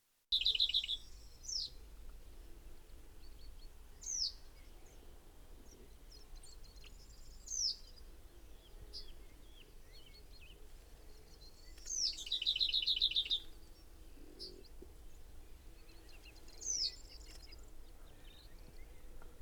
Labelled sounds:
Western Yellow Wagtail (Motacilla flava)
- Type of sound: call
- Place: Ryedale District (near Helperthorpe), North Yorkshire, England, United Kingdom
- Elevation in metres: 80
- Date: 2018-05-31 05:51